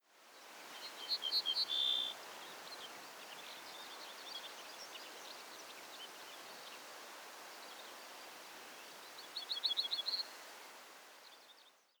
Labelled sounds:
Ortolan Bunting (Emberiza hortulana)
- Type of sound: song
- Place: Sauclières, Aveyron, Occitanie, France
- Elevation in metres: 1200
- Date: 2019-06-22 13:30